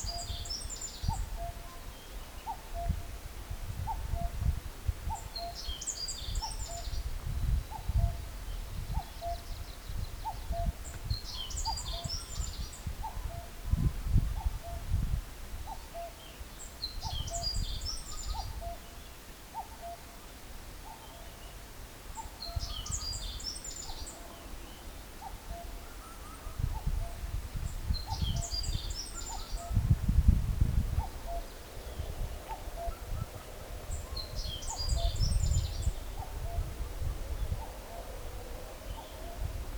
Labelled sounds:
Black-faced Bunting (Emberiza spodocephala)